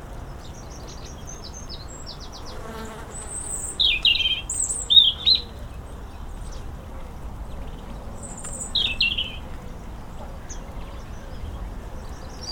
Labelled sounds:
European Robin (Erithacus rubecula)